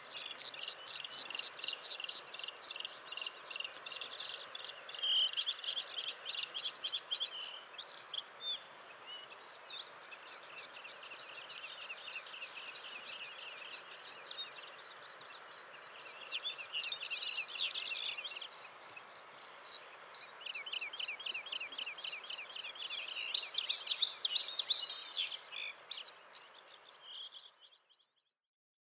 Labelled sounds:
Bluethroat (Luscinia svecica)